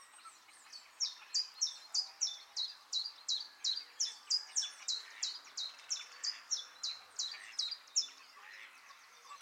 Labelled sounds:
Common Chiffchaff (Phylloscopus collybita)
- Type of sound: song
- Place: Viconia Kleiputten (near Diksmuide), West Flanders, Flanders, Belgium
- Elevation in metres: 0
- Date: 2023-03-19 08:30